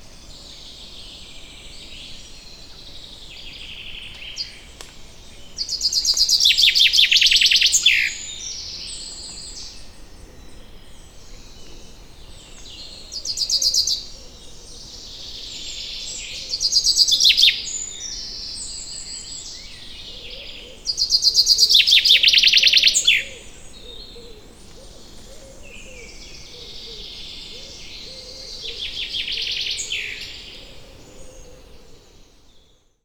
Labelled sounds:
Common Chaffinch (Fringilla coelebs)
- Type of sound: song